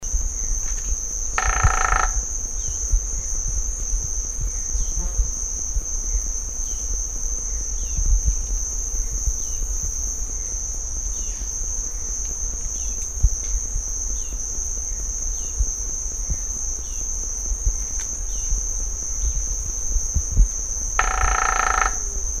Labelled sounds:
Kaempfer's Woodpecker (Celeus obrieni)
- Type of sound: drumming
- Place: Pium, Tocantins State, Brazil
- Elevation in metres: 200
- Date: 2008-07-10 17:00